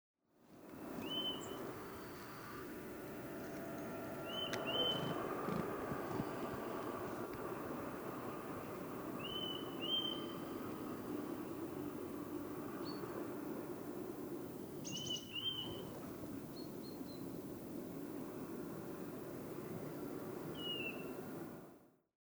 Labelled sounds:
Eurasian Nuthatch (Sitta europaea)
- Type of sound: call
- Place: Stange, Hedmark, Norway
- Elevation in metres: 150
- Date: 2019-02-03 11:20